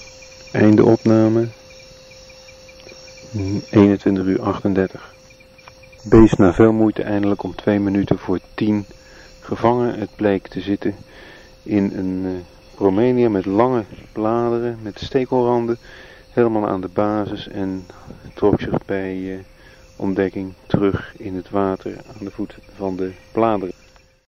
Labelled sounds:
Osteocephalus oophagus